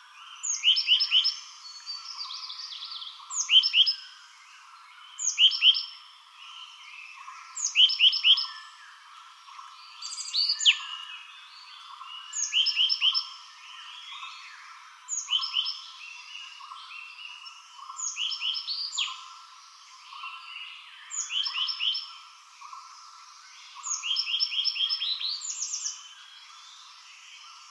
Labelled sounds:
Yellow-cheeked Tit (Machlolophus spilonotus)
- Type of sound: song